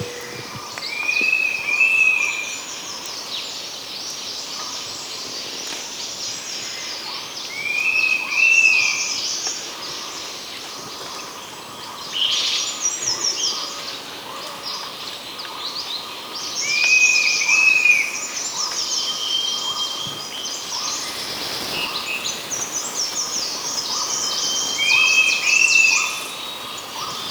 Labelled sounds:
Spectacled Barwing (Actinodura ramsayi)
- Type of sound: song
- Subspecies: ramsayi
- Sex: female, male
- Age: adult
- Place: Doi Inthanon National Park, Chiang Mai, Thailand
- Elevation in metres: 1600
- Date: 2024-02-28 06:00